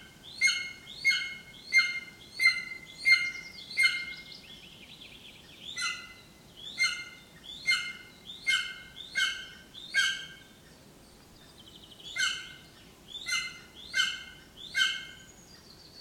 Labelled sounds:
Golden Eagle (Aquila chrysaetos)